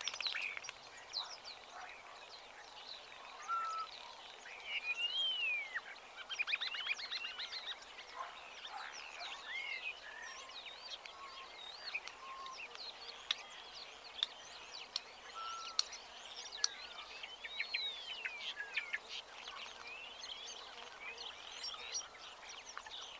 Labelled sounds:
Spotless Starling (Sturnus unicolor)
- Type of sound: song